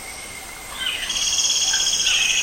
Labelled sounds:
Sunda Pygmy Woodpecker (Yungipicus moluccensis)
- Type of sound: call
- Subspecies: moluccensis
- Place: Kuala Selangor, Selangor, Malaysia
- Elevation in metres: 20
- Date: 2014-07-24 09:30